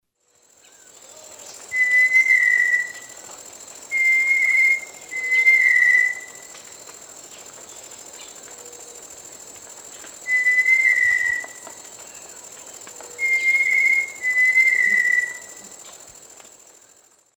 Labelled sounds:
Little Tinamou (Crypturellus soui)
- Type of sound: call
- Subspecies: harterti
- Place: Esmeraldas: Playa de Oro, village and vicinity, Río Santiago, Ecuador
- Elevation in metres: 70
- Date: 1997-01-15